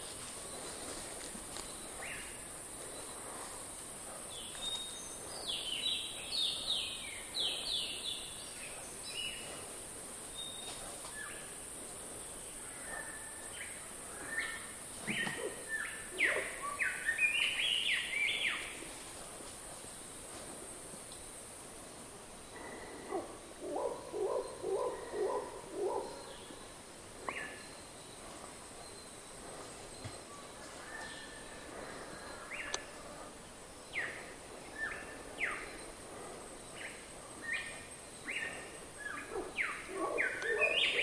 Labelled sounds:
Oriole Whistler (Pachycephala orioloides)
- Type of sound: call
- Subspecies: orioloides
- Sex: male
- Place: Isaisao Resort near Suavanao, Isabel Province, Solomon Islands
- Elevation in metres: 40
- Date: 2014-09-17 11:00